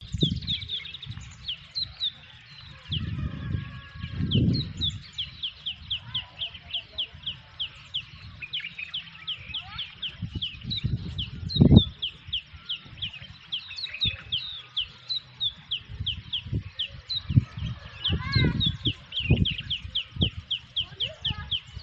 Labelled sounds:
Scarlet-chested Sunbird (Chalcomitra senegalensis)
- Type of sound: call
- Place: Mandegee farm, oloitoktok, Kenya
- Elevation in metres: 1500
- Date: 2020-10-25 8:25